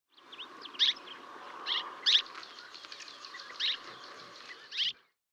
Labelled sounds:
Greater Striped Swallow (Cecropis cucullata)
- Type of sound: call
- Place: Den Berg, Clanwilliam, Western Cape, South Africa
- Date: 2017-09-23 10:30